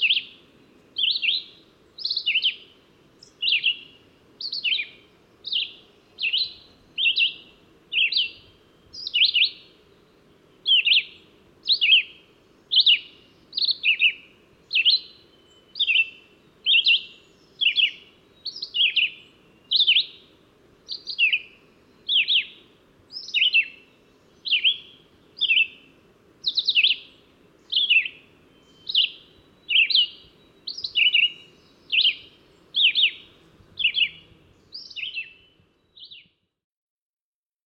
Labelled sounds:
Red-eyed Vireo (Vireo olivaceus)
- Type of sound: song